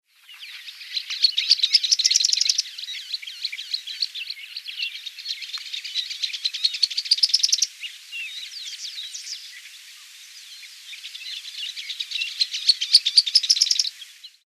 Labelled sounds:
Dusky-tailed Canastero (Pseudasthenes humicola)
- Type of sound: song
- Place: Mahuida, Region Metropolitana, Chile
- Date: 2006-09-24